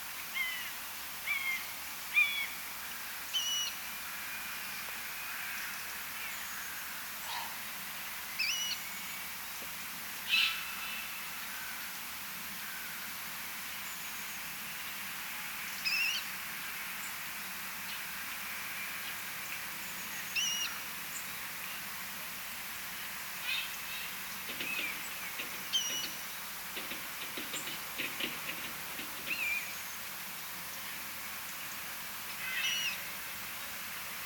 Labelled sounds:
Water Rail (Rallus aquaticus)
- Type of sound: call
- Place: Zagreb, City of Zagreb, Croatia
- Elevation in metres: 110
- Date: 2022-10-13 18:00
- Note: Plaintive calls, beginning after Buteo buteo. In the marsh